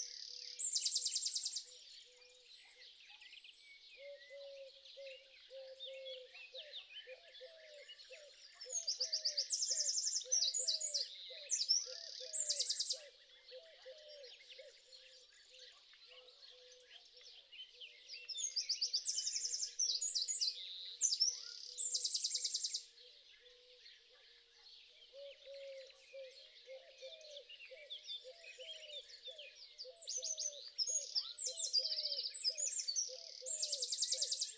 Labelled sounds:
Common Blackbird (Turdus merula)